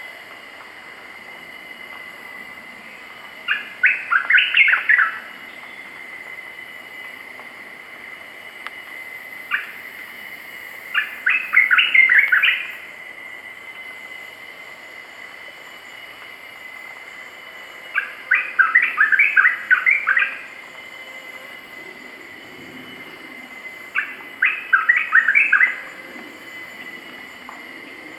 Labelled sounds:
Stripe-throated Bulbul (Pycnonotus finlaysoni)
- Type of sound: song